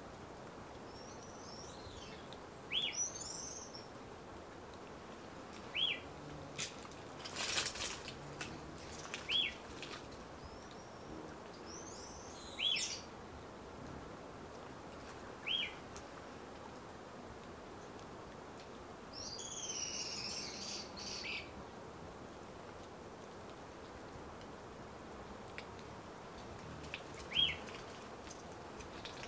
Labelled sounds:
White-crested Elaenia (Elaenia albiceps)
- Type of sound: call